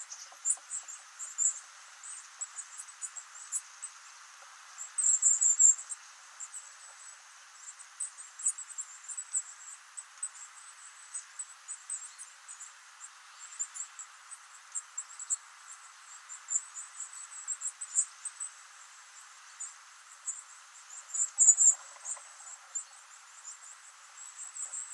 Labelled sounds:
Goldcrest (Regulus regulus)
- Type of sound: call